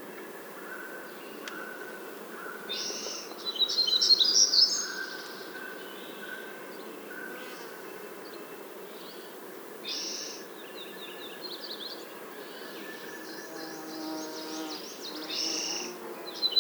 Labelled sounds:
Hermit Warbler (Setophaga occidentalis)
- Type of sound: song